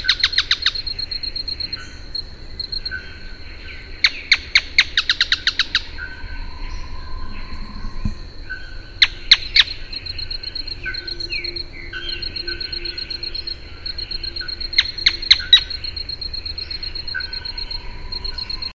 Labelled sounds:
Canebrake Groundcreeper (Clibanornis dendrocolaptoides)
- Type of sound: song